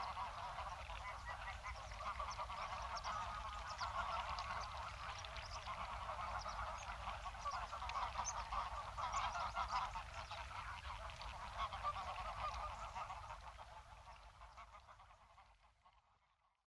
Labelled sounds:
Greylag Goose (Anser anser)